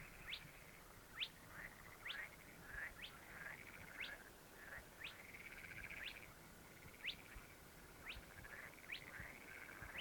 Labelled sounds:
Spotted Crake (Porzana porzana)
- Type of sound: song
- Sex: male
- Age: adult
- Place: Arrondissement d'Abbeville (near Noyelles-sur-Mer), Somme, Hauts-de-France, France
- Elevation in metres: 10
- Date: 2021-06-05 00:36